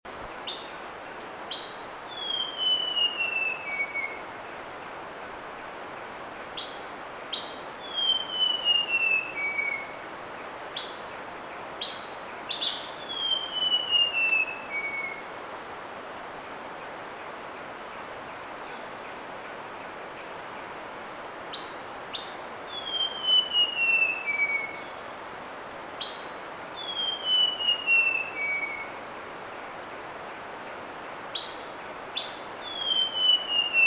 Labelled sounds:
Moustached Babbler (Malacopteron magnirostre)
- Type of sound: call, song
- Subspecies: magnirostre
- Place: Perak; Bukit Kinta, Sungai Pacat, Malaysia
- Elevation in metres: 150
- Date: 2009-11-23 06:45
- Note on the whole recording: Harsh calls and song in response to XC96570 - just after dawn, singing from low levels in 'mature' patch of otherwise highly degraded forest with excellent understory and leaf litter etc